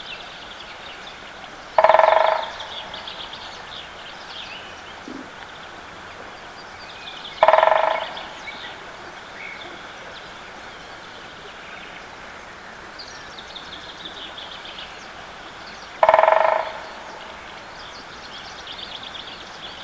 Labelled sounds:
White-backed Woodpecker (Dendrocopos leucotos)
- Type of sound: drumming